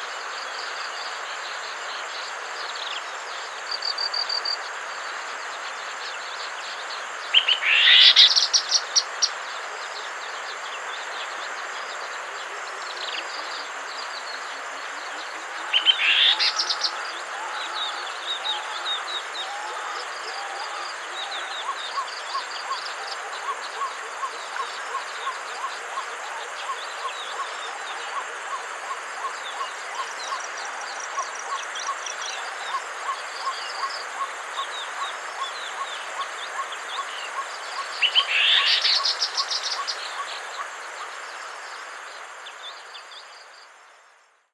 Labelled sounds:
Chestnut-capped Babbler (Timalia pileata)
- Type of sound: song